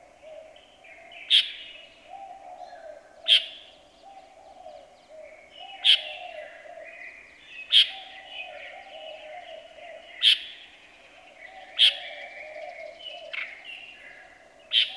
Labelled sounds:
Light-vented Bulbul (Pycnonotus sinensis)